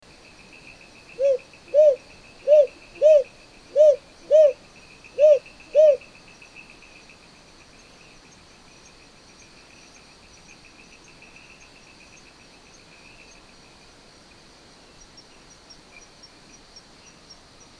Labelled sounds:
Northern Boobook (Ninox japonica)
- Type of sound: song
- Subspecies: totogo
- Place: Sokabara, Ishigaki, Okinawa Prefecture, Japan
- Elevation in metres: 50
- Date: 2013-12-08 05:10
- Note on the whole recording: natural vocalization; song from a bird perched about 4m up in a large pine tree in an area of planted pines and some secondary forest